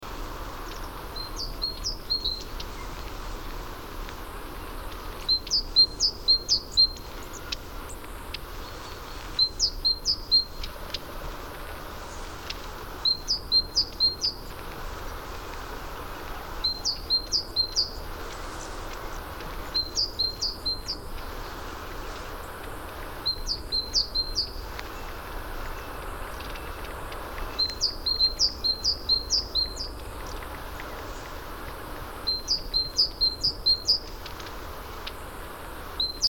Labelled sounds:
Great Tit (Parus major)
- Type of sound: song
- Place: Sweden Båtfors, Uppland, Sweden
- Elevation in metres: 0
- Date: 1992-03-21 10:25